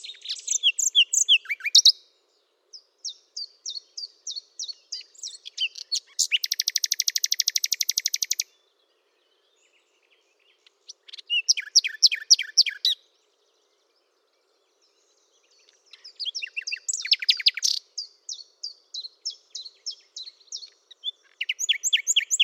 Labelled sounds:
Common Nightingale (Luscinia megarhynchos)
- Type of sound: song